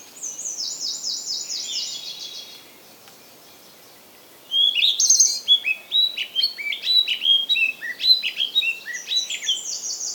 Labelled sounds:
Green-backed Flycatcher (Ficedula elisae)
- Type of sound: song